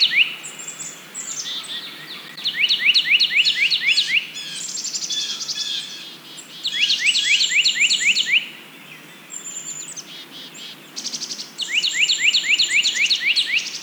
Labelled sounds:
Carolina Wren (Thryothorus ludovicianus)
- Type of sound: song